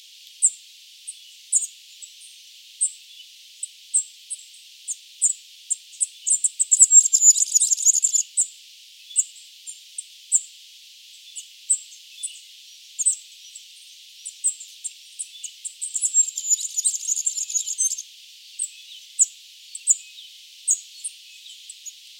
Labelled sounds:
Masked Flowerpiercer (Diglossa cyanea)
- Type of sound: song
- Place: Cajamarca, Tolima, Colombia
- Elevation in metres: 2600
- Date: 2013-03-22 08:30
- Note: Ref: OHM345. Un individuo cantando en borde de bosque